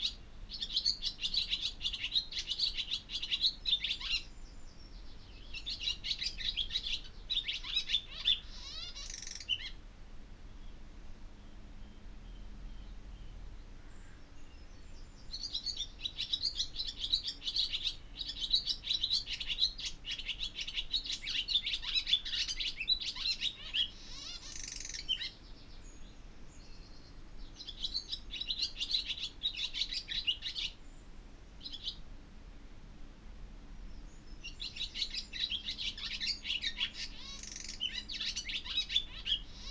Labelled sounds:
Barn Swallow (Hirundo rustica)
- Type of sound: song